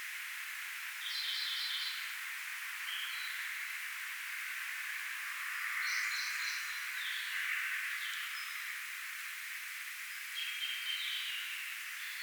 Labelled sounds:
Siberian Blue Robin (Larvivora cyane)
- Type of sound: song